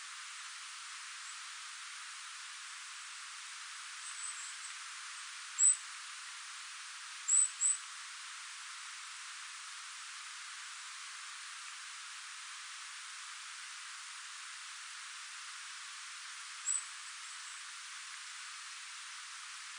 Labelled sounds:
Goldcrest (Regulus regulus)
- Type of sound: call